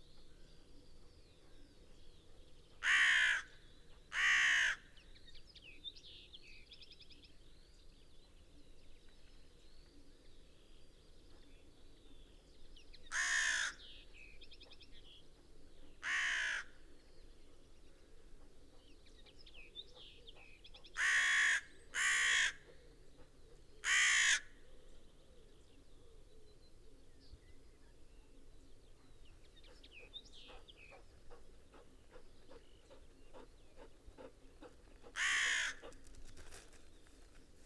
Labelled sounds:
Carrion Crow (Corvus corone)